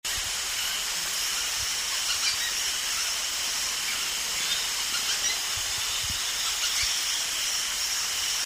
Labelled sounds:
Brown Nunlet (Nonnula brunnea)
- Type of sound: call
- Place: Tierra Blanca, Loreto, Rio Morona, Peru
- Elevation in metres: 150
- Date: 2008-05-14 09:30
- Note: I only saw this thanks to Nick Athanas - these is the same bird(s) as on XC20725